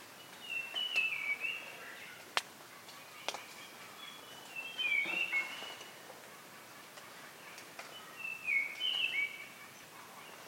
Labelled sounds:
Olive-flanked Ground Robin (Cossypha anomala)
- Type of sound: song
- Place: Dibililo camp, Mafwemiro forest, Mpwapwa, Dodoma Region, Tanzania
- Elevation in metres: 1972
- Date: 2019-06-24 06:51